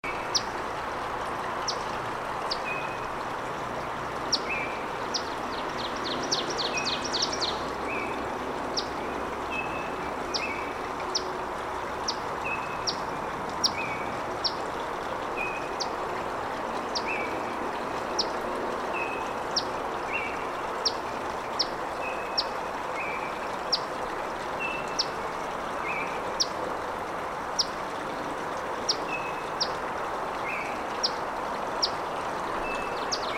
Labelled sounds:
Eastern Phoebe (Sayornis phoebe)
- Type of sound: alarm call, nervous chip notes
- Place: 535 River Road, Willington, Tolland County, Connecticut, United States
- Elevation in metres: 120
- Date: 2017-05-17 18:30
- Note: agitated chipping of adult near nest